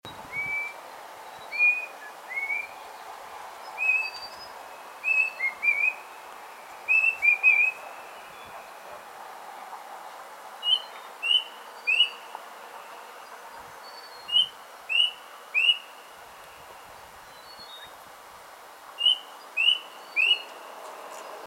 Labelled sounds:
Rusty-breasted Cuckoo (Cacomantis sepulcralis)
- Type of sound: song
- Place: Luzon; Mt. Polis, Philippines
- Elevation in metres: 1900
- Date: 2010-04-12